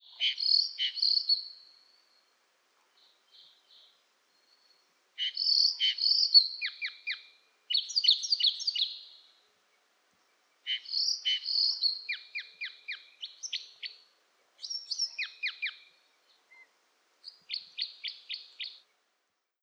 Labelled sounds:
Red Crossbill (Loxia curvirostra)
- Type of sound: song
- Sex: male
- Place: Stor-Bränntjärnmyran, Vindeln Municipality, Västerbottens län, Sweden
- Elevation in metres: 220
- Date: 2021-08-16 09:30